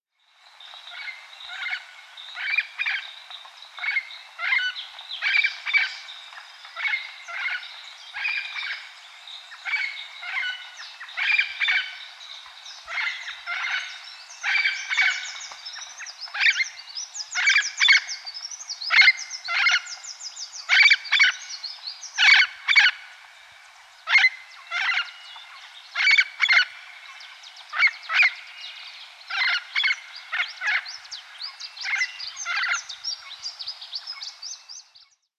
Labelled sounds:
Scaly-naped Amazon (Amazona mercenarius)
- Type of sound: call
- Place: Abra Patricia road, San Martín, Peru
- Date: 2008-01-05 06:40
- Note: ID certainty 100%. (Archiv. tape 526 side A track 76 seq. A)